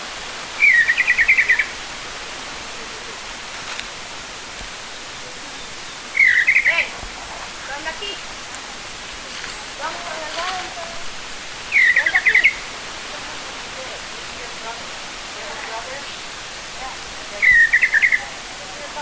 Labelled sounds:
Brown Trembler (Cinclocerthia ruficauda)
- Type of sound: song
- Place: West of Des Barra, St. Lucia, St Lucia
- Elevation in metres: 150
- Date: 1994-04-25
- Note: This is possibly Brown Trembler, subspecies unknown, in arid scrub, though opinions vary on whether this species truly occurs on St. Lucia